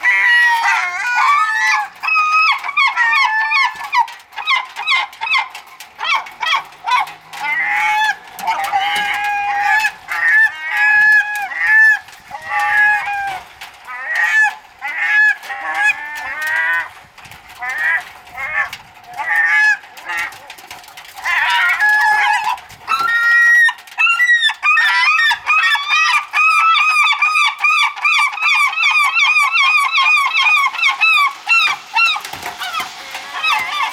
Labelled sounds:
Vega Gull (Larus vegae)
- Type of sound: song
- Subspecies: vegae
- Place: Ugolnye Kopi, Anadyrskiy rayon, Chukotskiy, Russian Federation
- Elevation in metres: 10
- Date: 2017-06-23 10:00
- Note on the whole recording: On a metal roof, 3-4 Vega Gulls are fighting over pieces of bread. Sound-track from video